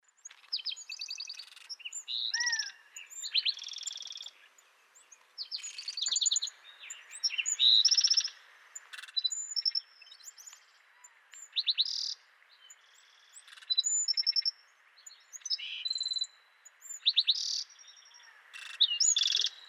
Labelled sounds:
Black-throated Sparrow (Amphispiza bilineata)
- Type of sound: song
- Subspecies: deserticola
- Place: Portal, Arizona, United States
- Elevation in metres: 1400
- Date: 2015-05-01 19:05
- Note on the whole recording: counter-singing in evening from top of a short mesquite in short desert scrub; called Individual No 1 in terms of the two recordings of these birds